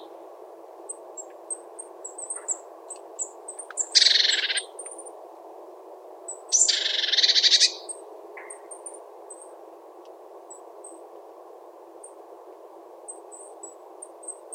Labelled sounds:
Eurasian Blue Tit (Cyanistes caeruleus)
- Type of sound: alarm call